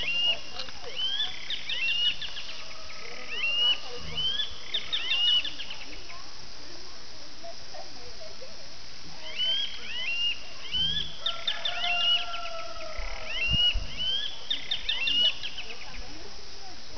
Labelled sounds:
Blackish Rail (Pardirallus nigricans)
- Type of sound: duet, song
- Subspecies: nigricans
- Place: Rio Bonito de Baixo - Nova Friburgo - RJ, Brazil
- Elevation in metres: 850
- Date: 2014-08-23 17:00